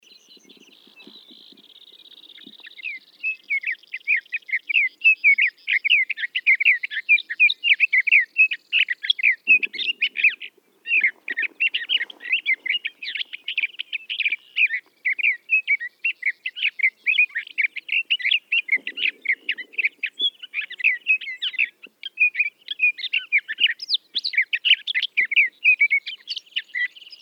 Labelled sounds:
Sage Thrasher (Oreoscoptes montanus)
- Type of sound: song
- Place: ONeil Rd w. of Boies Res., Elko County, Nevada, United States
- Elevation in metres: 1800
- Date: 2019-06-13 08:17